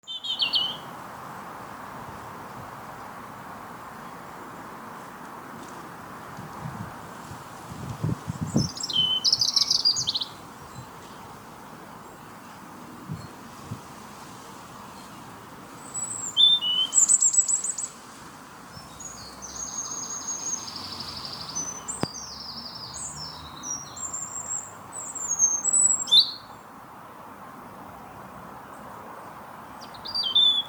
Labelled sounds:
European Robin (Erithacus rubecula)
- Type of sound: song
- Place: Great Britain (near Wembley), Greater London, England, United Kingdom
- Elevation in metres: 60
- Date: 2021-04-01 17:30